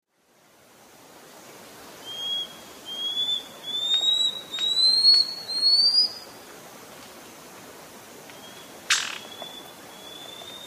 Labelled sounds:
Black-fronted Piping Guan (Pipile jacutinga)
- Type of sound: song
- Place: Intervales State Park. Carmo road, Brazil
- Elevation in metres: 900
- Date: 2015-07-21 17:00
- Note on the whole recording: Songs from a pair ending with wing noise in flight, lucky moment!